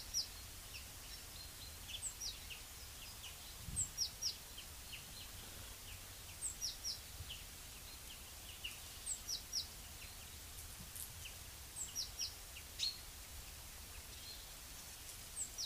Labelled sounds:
Great Tit (Parus major)
- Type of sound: call